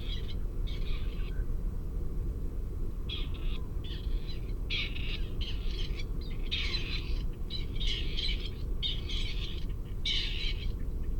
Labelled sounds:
Grey Partridge (Perdix perdix)
- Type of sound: call